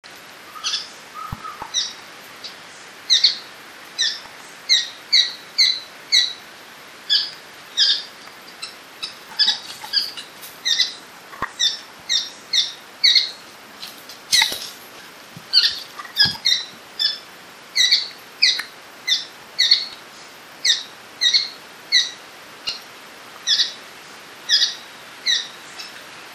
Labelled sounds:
Oustalet's Tyrannulet (Phylloscartes oustaleti)
- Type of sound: song
- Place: Trilha dos Tucanos, Tapirai, São Paulo, Brazil
- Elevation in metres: 750
- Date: 2018-09-08 10:27